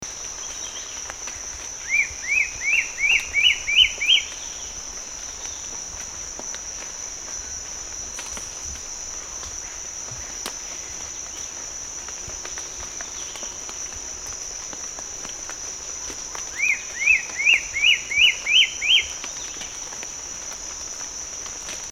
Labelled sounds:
Wing-banded Antbird (Myrmornis torquata)
- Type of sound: song
- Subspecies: torquata
- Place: Manaus, Amazonas, Brazil
- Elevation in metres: 120
- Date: 2022-09-10 07:00